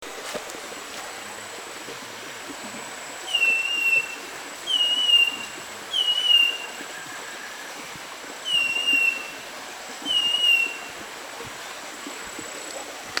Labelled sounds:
Speckled Mourner (Laniocera rufescens)
- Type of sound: song
- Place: El, Limon, Olancho Department, Honduras
- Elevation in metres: 200
- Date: 2017-02-08 11:00